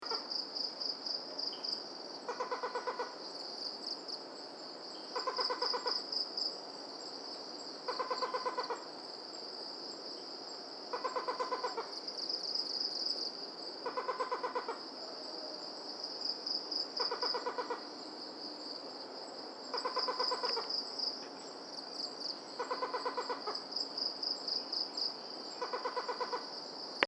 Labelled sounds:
Red-legged Crake (Rallina fasciata)
- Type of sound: call, song
- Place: Singapore Venus Loop Trail, Singapore
- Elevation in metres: 40
- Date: 2016-10-22 18:41
- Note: calling from undergrowth in secondary forest - further from water (>200m) than I have previously encountered one